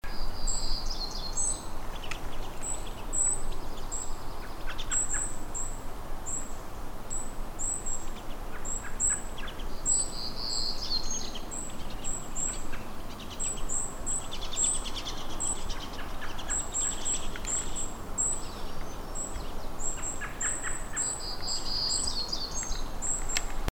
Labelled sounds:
Townsend's Warbler (Setophaga townsendi)
- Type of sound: song
- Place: Broom Hill, Sooke, Vancouver Island, BC, Canada
- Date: 2013-04-25 13:03